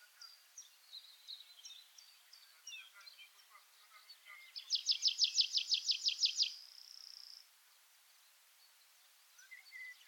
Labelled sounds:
Tree Pipit (Anthus trivialis)
- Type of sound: song